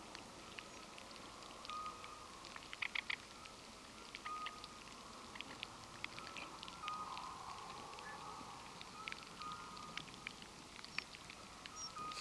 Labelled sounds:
Spotted Flycatcher (Muscicapa striata)
- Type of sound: nocturnal flight call
- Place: Rogliano, Haute-Corse, Corse, France
- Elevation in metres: 0
- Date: 2023-05-06 23:00